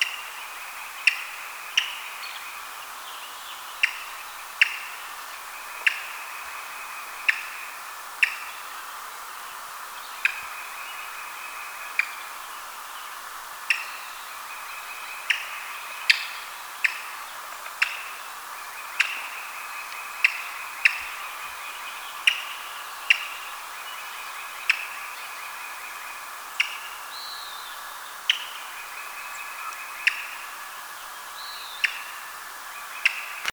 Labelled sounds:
Black-backed Woodpecker (Picoides arcticus)
- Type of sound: call